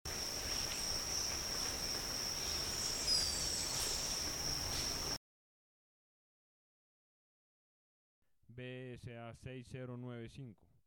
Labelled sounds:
White-chested Puffbird (Malacoptila fusca)
- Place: PNN Chiribiquete, cunaré- Amú, Colombia
- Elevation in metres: 350
- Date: 2001-01-02